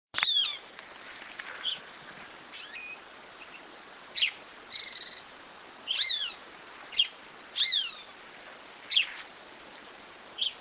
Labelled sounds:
Variable Oriole (Icterus pyrrhopterus)
- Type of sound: imitation
- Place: Eldorado, Mato Grosso do Sul state, Brazil
- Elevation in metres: 340
- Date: 2007-07-04 15:45
- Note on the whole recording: Imitations of Roadside Hawk (Buteo magnirostris), Smooth-billed Ani (Crotophaga ani) and Guira Cuckoo (Guira guira)